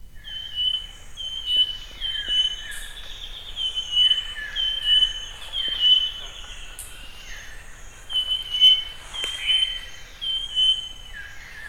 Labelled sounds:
Speckled Mourner (Laniocera rufescens)
- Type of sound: song
- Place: Darien Cana 600 -, Panama
- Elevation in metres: 1700
- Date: 1995-04-15 09:00